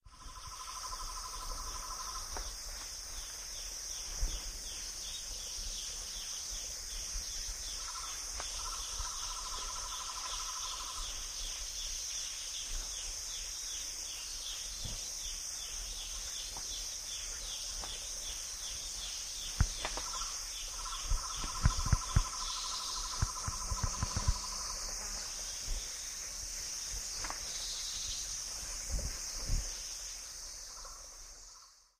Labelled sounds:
Flame-fronted Barbet (Psilopogon armillaris)
- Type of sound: song
- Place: Gunung Halimun-Salak National Park, West Java, Indonesia
- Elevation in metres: 1200
- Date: 2014-06-17 08:00